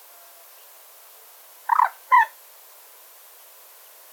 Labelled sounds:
Common Moorhen (Gallinula chloropus)
- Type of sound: call
- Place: Grosseto, Provincia di Grosseto, Toscana, Italy
- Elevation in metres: 0
- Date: 2013-12-10 16:30